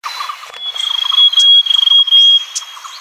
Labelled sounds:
Black-headed Sibia (Heterophasia desgodinsi)
- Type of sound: song
- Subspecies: robinsoni
- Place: Ta Nung Valley, Vietnam
- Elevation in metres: 1400
- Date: 2009-02-18